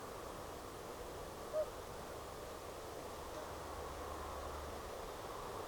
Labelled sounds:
Tundra Swan (Cygnus columbianus)
- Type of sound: nocturnal flight call
- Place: Tjele, Viborg Municipality, Central Denmark Region, Denmark
- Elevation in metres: 10
- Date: 2021-11-16 22:30